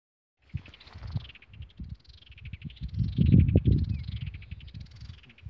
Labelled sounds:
Apolinar's Wren (Cistothorus apolinari)
- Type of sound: call
- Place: PNN Sumapáz, laguna de Chisacá, Colombia
- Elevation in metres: 3700
- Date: 2016-01-19 07:30